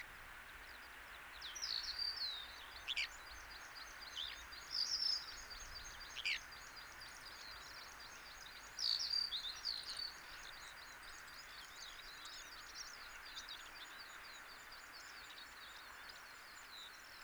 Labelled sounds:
Eurasian Skylark (Alauda arvensis)
- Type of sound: call